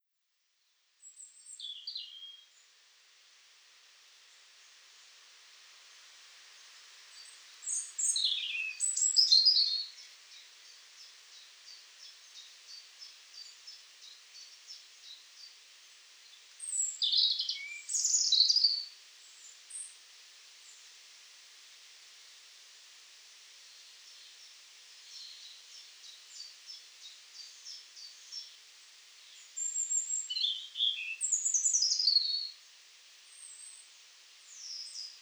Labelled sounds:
European Robin (Erithacus rubecula)
- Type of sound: song
- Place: Arrondissement de Rouen (near Jumièges), Seine-Maritime, Normandie, Abbaye de Jumièges, France
- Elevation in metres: 10
- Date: 2022-05-20 15:38